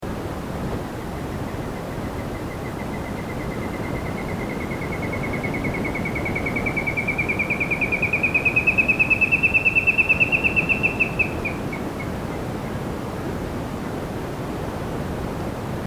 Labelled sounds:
Tyrannine Woodcreeper (Dendrocincla tyrannina)
- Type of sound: song
- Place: Mariscal Cáceres, San Martín, Peru
- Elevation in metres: 2300
- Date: 2016-10-04 09:00